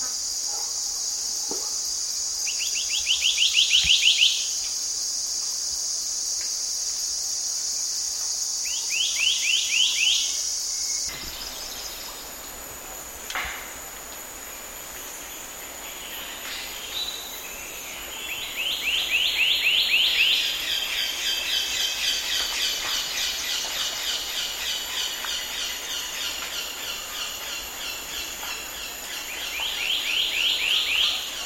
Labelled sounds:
Moluccan Flycatcher (Myiagra galeata)